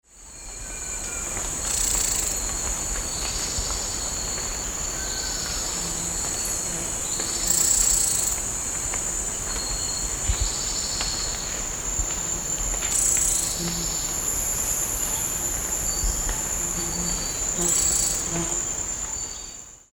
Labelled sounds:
Golden-crowned Spadebill (Platyrinchus coronatus)
- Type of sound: call
- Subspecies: superciliaris
- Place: Esmeraldas: Playa de Oro, village and vicinity, Río Santiago, Ecuador
- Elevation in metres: 150
- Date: 1997-05-04